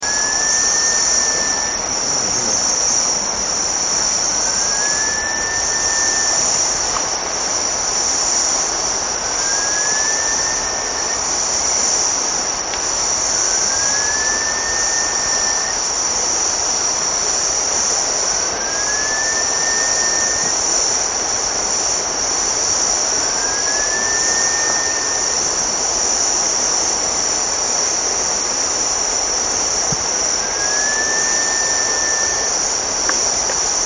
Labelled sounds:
Green-backed Kingfisher (Actenoides monachus)
- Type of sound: call, song
- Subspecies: monachus
- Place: Dumoga Bone National Park, Sulawesi, Indonesia
- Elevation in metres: 1300
- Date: 1989-07-20 08:30
- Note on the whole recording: Long whistle every 3 seconds